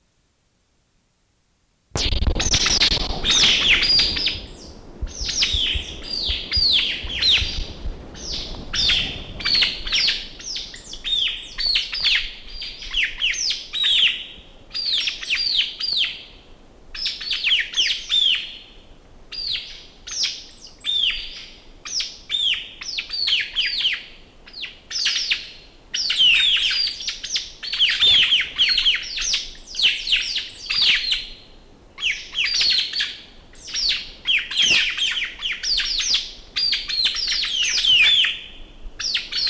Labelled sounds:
White-capped Tanager (Sericossypha albocristata)
- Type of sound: song
- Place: Huila, San Agustín, Reserva Los Yalcones, Cerca a la casa de la Reserva, Colombia
- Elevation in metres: 2500
- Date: 2004-08-18 9:20